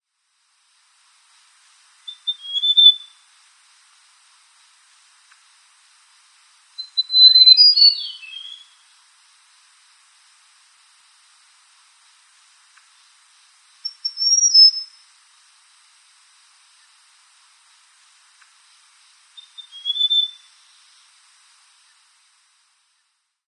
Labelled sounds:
Mountain Tailorbird (Phyllergates cucullatus)
- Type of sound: song
- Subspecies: malayanus
- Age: adult
- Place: Fraser's Hill (Telecom loop), Pahang, Malaysia
- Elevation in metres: 1300
- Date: 2023-02-15 10:00